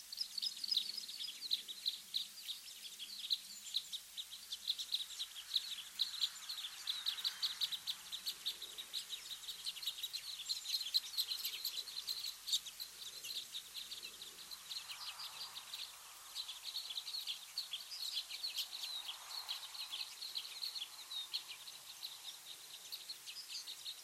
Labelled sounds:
Red Crossbill (Loxia curvirostra)